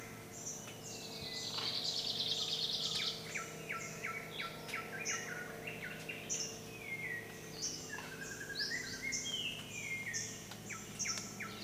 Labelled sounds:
Arctic Warbler (Phylloscopus borealis)
- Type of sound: song
- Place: Puerto Princesa Subterranean River NP, Palawan, Philippines
- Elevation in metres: 50
- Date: 2023-04-18 06:30